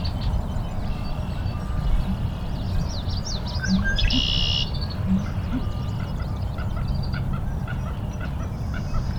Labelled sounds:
American Bittern (Botaurus lentiginosus)
- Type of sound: song
- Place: Battelle Darby Metro Park - Wetlands, United States
- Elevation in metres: 280
- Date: 2018-05-06 08:55
- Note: Natural vocalization from wet grassy field on windy morning